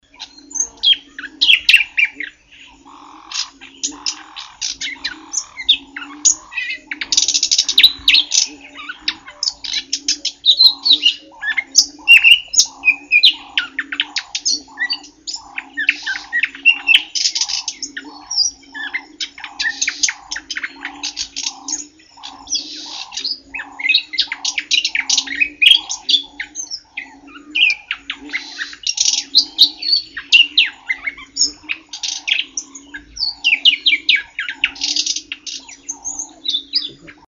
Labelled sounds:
Thrush Nightingale (Luscinia luscinia)
- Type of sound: song
- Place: South Luangwa National Park Lodge, Zambia
- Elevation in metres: 510
- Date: 2004-12-04 07:00
- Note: African Bullfrogs calling in background